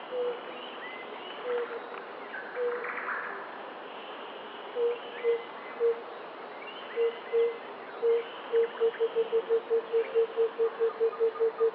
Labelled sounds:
Tambourine Dove (Turtur tympanistria)
- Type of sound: song
- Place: Cheringoma, Sofala, Mozambique
- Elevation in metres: 280
- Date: 2019-12-15 08:00